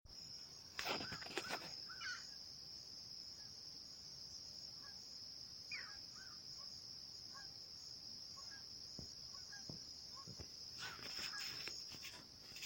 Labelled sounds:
Green Heron (Butorides virescens)
- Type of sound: call
- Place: Parc Le Rocher (near Saint-Amable), Lajemmerais, Québec, Canada
- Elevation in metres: 40
- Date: 2019-08-18 06:25